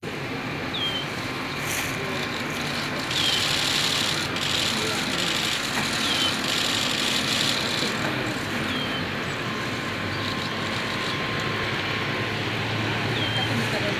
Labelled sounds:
Wood Warbler (Phylloscopus sibilatrix)
- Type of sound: call
- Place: Gongendo Park, Satte City, Saitama Prefecture, Japan
- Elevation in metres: 10
- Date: 2016-10-27 08:23